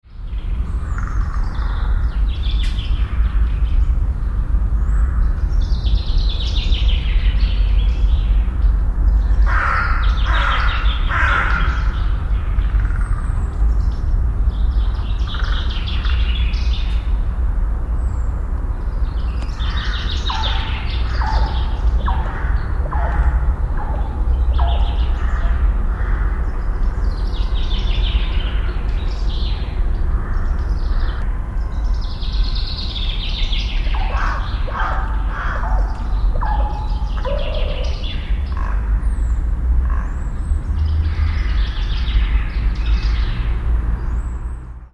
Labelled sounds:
Carrion Crow (Corvus corone)
- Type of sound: call
- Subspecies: corone
- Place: Collinistrasse, Mannheim, Germany
- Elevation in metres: 97
- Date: 2012-02-12 7:30
- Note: Some more strange sounds from the crow-roost. Starts with some snarling sounds, then some more the strange pressed squeals and cooeing sounds. Same birds as in XC96497 Birds seen. About 8 individuals that still lingered in their night time roost when the main flock had left. Recording equipment: 2x Sennheiser mkh 20, Sound devices 702